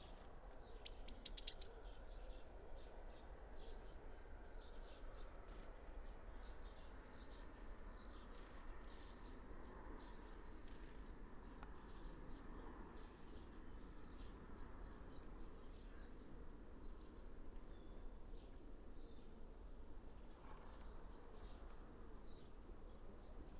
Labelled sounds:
Eurasian Blue Tit (Cyanistes caeruleus)
- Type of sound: call